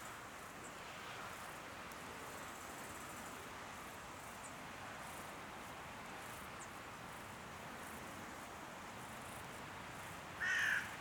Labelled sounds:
Carrion Crow (Corvus corone)
- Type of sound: call